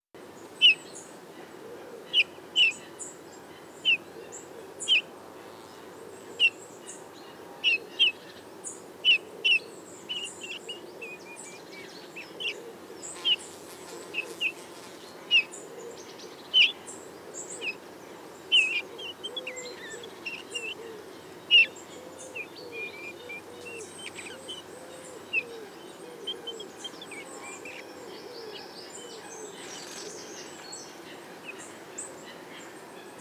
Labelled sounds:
Eurasian Bullfinch (Pyrrhula pyrrhula)
- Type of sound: call, subsong
- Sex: male
- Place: near Capheaton, Northumberland, England, United Kingdom
- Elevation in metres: 190
- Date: 1996-09-08 07:00
- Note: call & very quiet subsong phrases